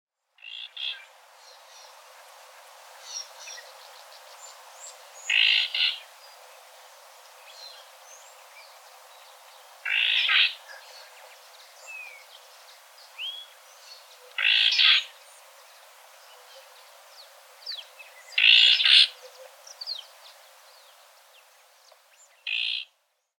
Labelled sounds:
Crimson-breasted Shrike (Laniarius atrococcineus)
- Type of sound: call
- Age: adult
- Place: City of Matlosana (near Potchefstroom), Southern DC, North West, South Africa
- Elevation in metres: 1400
- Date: 2021-03-27 15:00
- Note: Calling from stand of Bluegum trees